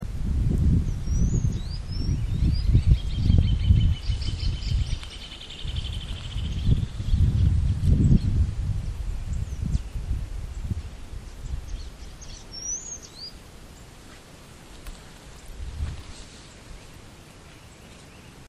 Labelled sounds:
Sayaca Tanager (Thraupis sayaca)
- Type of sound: song
- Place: Trilha da Figueira, Tavares, Rio Grande do Sul, Brazil
- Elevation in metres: 10
- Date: 2011-09-20 17:00
- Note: In border of forest adjacent to the Lagoa do Peixe